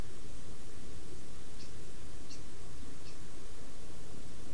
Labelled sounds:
Common Starling (Sturnus vulgaris)
- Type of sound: nocturnal flight call
- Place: Bempton, East Riding of Yorkshire, England, United Kingdom
- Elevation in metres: 70
- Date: 2024-03-16 01:30